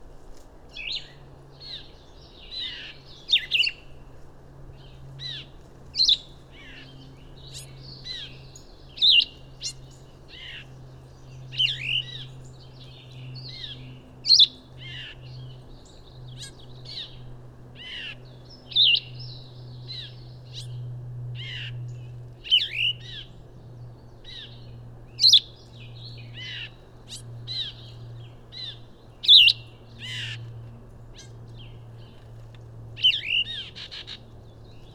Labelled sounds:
Plumbeous Vireo (Vireo plumbeus)
- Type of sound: song
- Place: Arcadia Campground, Pinaleno Mountains, Graham Co., Arizona, United States
- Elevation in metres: 2018
- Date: 2022-05-03 09:00